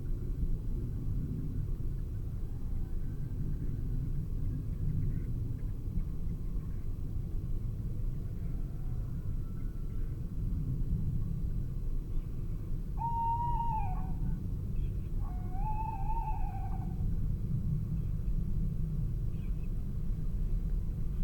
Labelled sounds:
Tawny Owl (Strix aluco)
- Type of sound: call